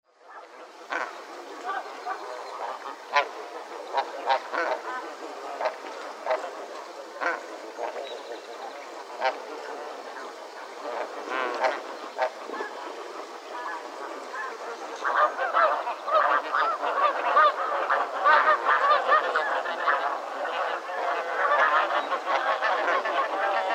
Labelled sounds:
Snow Goose (Anser caerulescens)
- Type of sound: call, flight call
- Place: Réserve nationale de faune du cap Tourmente, La Côte-de-Beaupré, Québec, Canada
- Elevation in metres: 0
- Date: 2012-04-07 10:44
- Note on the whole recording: Calls of a group of six individuals foraging in the mud on the shore of the river. At first, slightly alarmed because of my presence then more relaxed and resuming foraging behavior while some individuals keep watch. Other groups can be heard from farther away or flying overhead. Finally two individuals vocalizing much louder and stopping suddenly